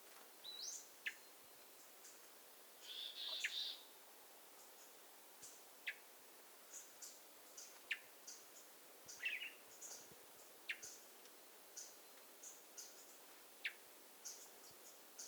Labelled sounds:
Hermit Thrush (Catharus guttatus)
- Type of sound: call